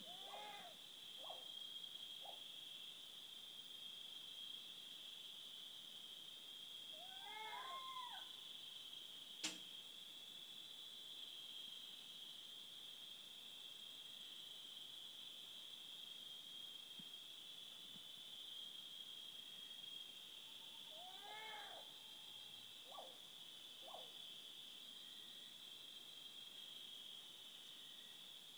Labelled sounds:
Mottled Owl (Strix virgata)
- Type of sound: call